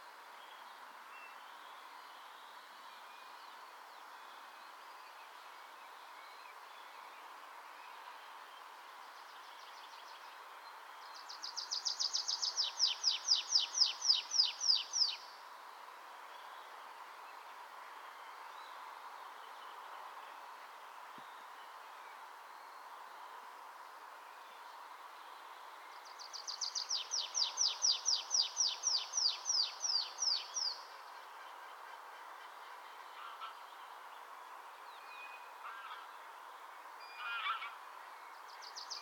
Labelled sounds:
Tree Pipit (Anthus trivialis)
- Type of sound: song